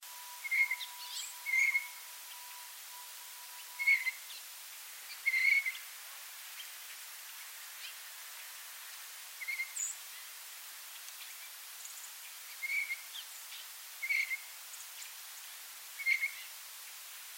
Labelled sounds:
Blue Jay (Cyanocitta cristata)
- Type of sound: call
- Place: Croton Point Park, Croton, New York, United States
- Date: 2014-02-23 13:20
- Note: IDed by Paul Driver; rather unusually liquid variant of whistled call in my opinion